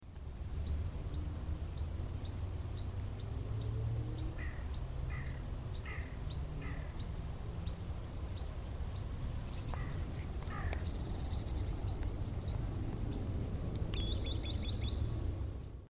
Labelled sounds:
European Pied Flycatcher (Ficedula hypoleuca)
- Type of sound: call
- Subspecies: hypoleuca
- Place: Marais de l'Etournel, Pougny, Ain, France
- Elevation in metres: 340
- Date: 2009-09-06 10:00
- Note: Call of migrant